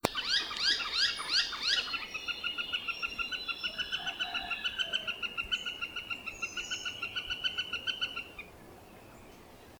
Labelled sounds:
Northern Flicker (Colaptes auratus)
- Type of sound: call
- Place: El Astillero, Reserva Comunal, San Bartolomé Milpas Altas, Sacatepequez, Guatemala
- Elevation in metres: 2300
- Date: 2013-04-19 09:00
- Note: Pine-oak forest, bird perched on a high tree